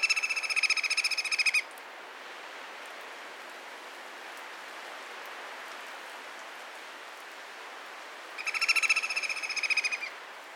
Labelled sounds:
Andean Flicker (Colaptes rupicola)
- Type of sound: song